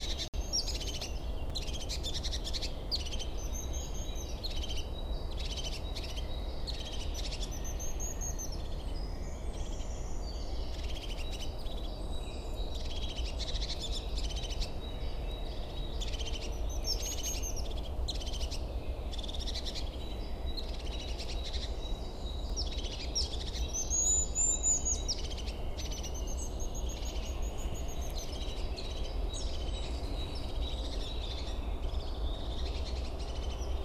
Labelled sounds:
European Crested Tit (Lophophanes cristatus)
- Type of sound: call
- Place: Dahme-Spreewald (near Heidesee), Brandenburg, Germany
- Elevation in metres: 60
- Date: 2014-04-29 06:55